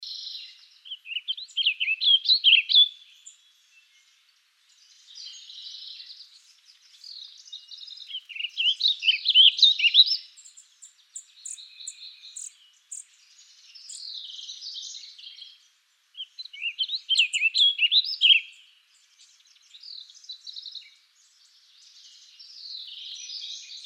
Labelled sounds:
Warbling Vireo (Vireo gilvus)
- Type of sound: song
- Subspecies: brewsteri
- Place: Arcadia Campground, Pinalenos, Graham County, Arizona, United States
- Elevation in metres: 2000
- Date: 2015-06-03 09:37
- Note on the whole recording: Individual No 3 recorded today, 2nd recording of it